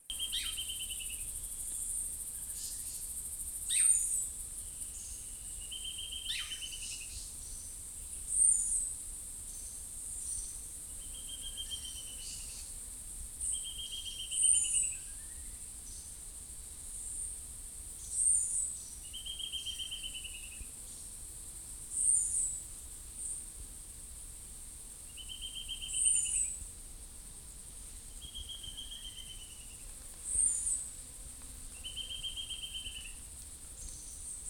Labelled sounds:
Rufous-backed Antvireo (Dysithamnus xanthopterus)
- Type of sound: song
- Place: Parque Estadual Itaberaba - Guarulhos, SP, Brazil
- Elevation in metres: 1200
- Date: 2020-01-27 10:18